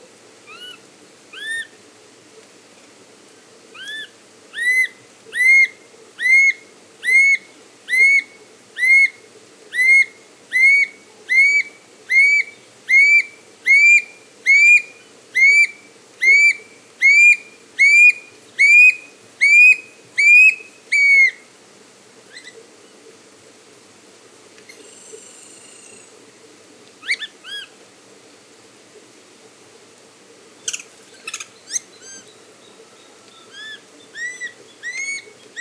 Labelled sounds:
Grey-hooded Attila (Attila rufus)